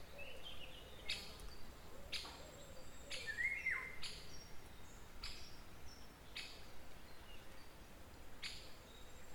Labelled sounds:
Great Spotted Woodpecker (Dendrocopos major)
- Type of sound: call
- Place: Alt Camp (near Santes Creus), Tarragona, Catalunya, Spain
- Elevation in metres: 280
- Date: 2020-08-05 09:00
- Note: sunny; 21 degrees C